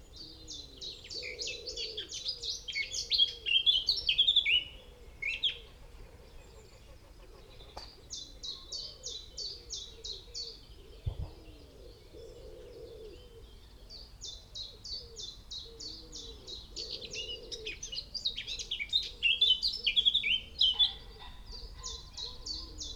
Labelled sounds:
Eurasian Blackcap (Sylvia atricapilla)
- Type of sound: song